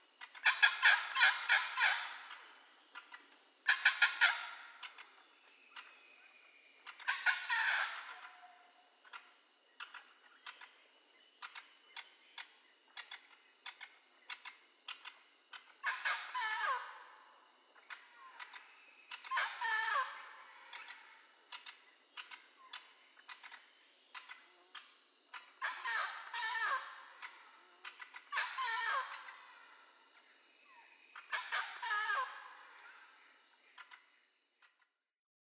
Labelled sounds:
Red-throated Caracara (Ibycter americanus)
- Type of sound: call